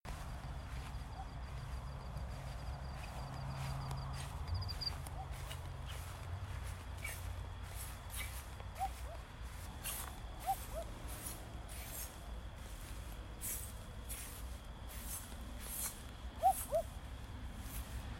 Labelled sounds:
Barking Owl (Ninox connivens)
- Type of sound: me walking through the grass, cars leaving the market
- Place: George Brown Darwin Botanic Gardens (near The Gardens), City of Darwin, Northern Territory, Australia
- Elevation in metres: 20
- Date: 2022-06-12 19:30
- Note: A bird calling from a low post in a park recorded on my iphone while I was walking in pitch dark back to my car from the Mindil Markets